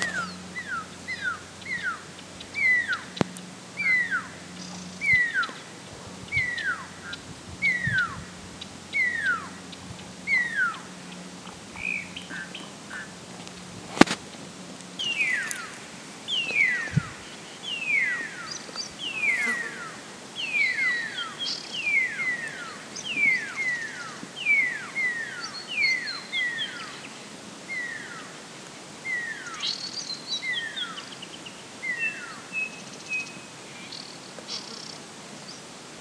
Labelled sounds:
Pearl-spotted Owlet (Glaucidium perlatum)
- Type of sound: call